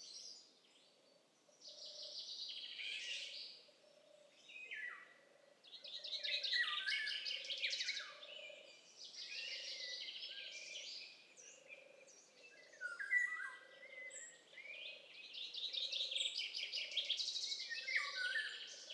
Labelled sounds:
Eurasian Golden Oriole (Oriolus oriolus)
- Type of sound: song